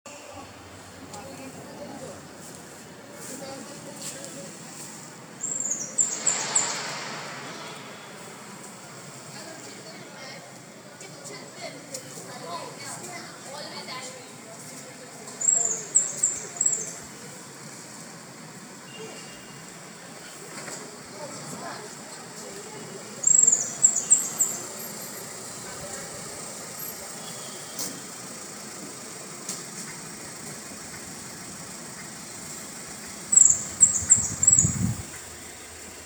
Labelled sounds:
Pale-billed Flowerpecker (Dicaeum erythrorhynchos)
- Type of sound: call
- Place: Bengaluru, Bangalore Urban, Karnataka, India
- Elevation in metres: 900
- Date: 2019-05-19 10:30
- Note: The bird sound was heard standing under a high foliage tree atound 10 am im brigade metropolis , Bangalore. May be a flower pecker